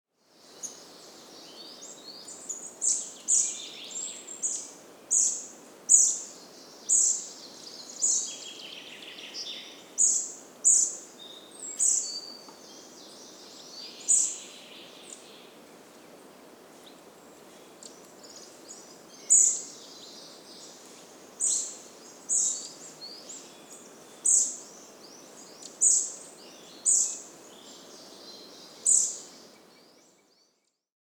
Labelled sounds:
Eurasian Nuthatch (Sitta europaea)
- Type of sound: call
- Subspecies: rubiginosa
- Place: Makarud, Mazandaran Province, Iran
- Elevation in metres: 1400
- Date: 2022-04-20 07:25